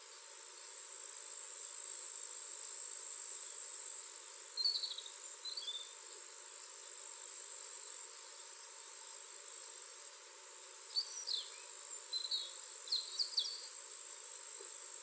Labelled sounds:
European Robin (Erithacus rubecula)
- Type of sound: song